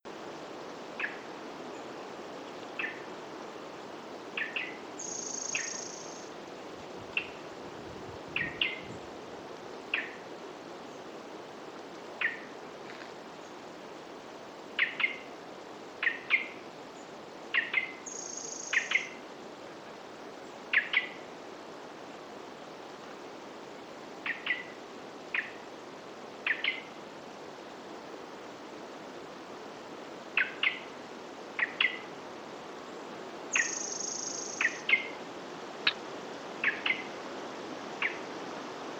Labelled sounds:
Plain-tailed Wren (Pheugopedius euophrys)
- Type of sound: call
- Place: Cerro Toledo, Loja, Ecuador
- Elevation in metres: 2700
- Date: 2013-08-26 09:00
- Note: In roadside temperate forest. Started to sing after playback of this recording